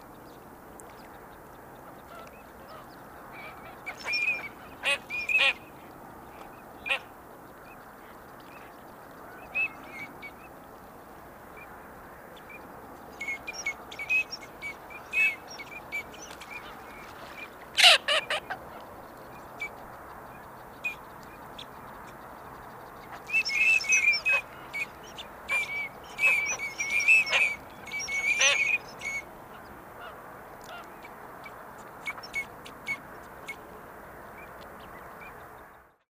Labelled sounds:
Green-winged Teal (Anas carolinensis)
- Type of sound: call